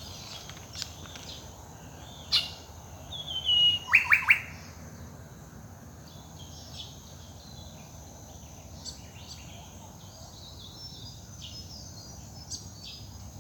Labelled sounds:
Rufous Shrikethrush (Colluricincla rufogaster)
- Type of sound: song